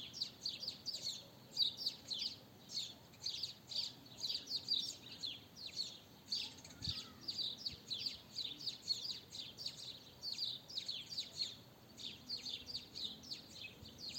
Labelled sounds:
House Sparrow (Passer domesticus)
- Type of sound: call